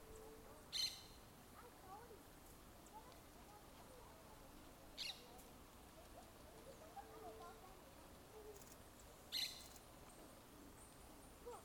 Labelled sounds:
Orange-chinned Parakeet (Brotogeris jugularis)
- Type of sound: call